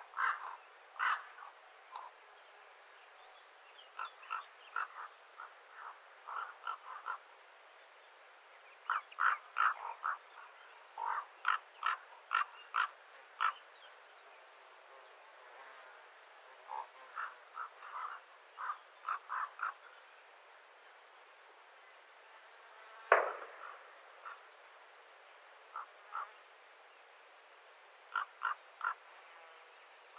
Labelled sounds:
Yellowhammer (Emberiza citrinella)
- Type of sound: song